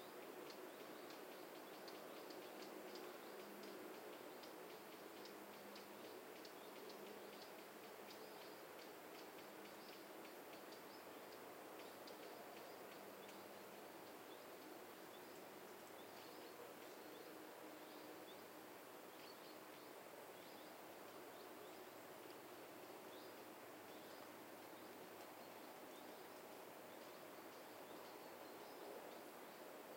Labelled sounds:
Fieldfare (Turdus pilaris)